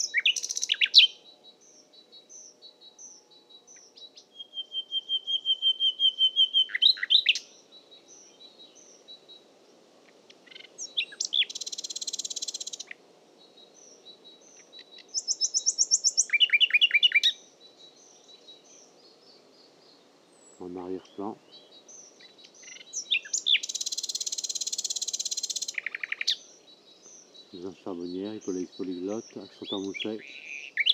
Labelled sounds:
Common Nightingale (Luscinia megarhynchos)
- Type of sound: song